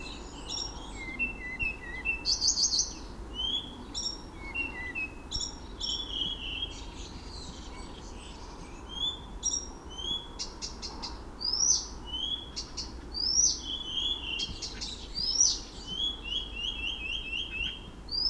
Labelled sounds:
Blyth's Reed Warbler (Acrocephalus dumetorum)
- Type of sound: song